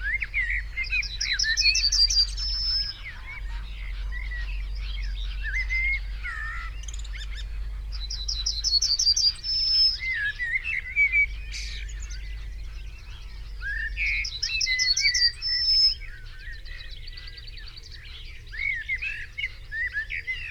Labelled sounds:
Yellowhammer (Emberiza citrinella)
- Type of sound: song